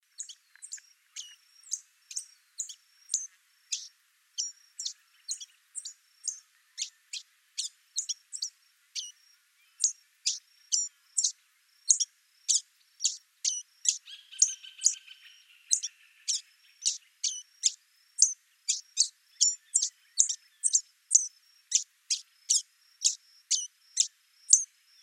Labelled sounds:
Vervain Hummingbird (Mellisuga minima)
- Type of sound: song
- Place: Rabo de Gato, Independencia, Dominican Republic
- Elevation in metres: 400
- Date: 2016-03-16 09:30